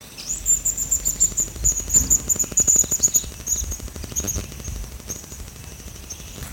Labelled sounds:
Vernal Hanging Parrot (Loriculus vernalis)
- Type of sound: call, flight call, song
- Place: Vythiry (near Pookode), Wayanad, Kerala, India
- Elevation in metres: 850
- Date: 2019-08-31 17:30